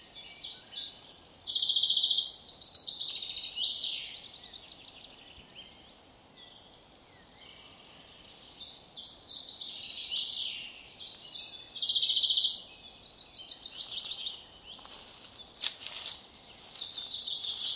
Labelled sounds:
Western Bonelli's Warbler (Phylloscopus bonelli)
- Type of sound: song
- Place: Vouillé, Vienne, Nouvelle-Aquitaine, France
- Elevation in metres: 140
- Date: 2018-05-08 15:30
- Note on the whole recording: Mixed forest / hardwood plot